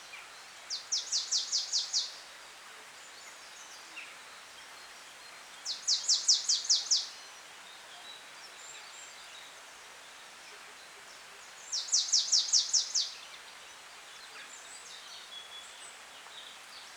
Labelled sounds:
Marsh Tit (Poecile palustris)
- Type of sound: song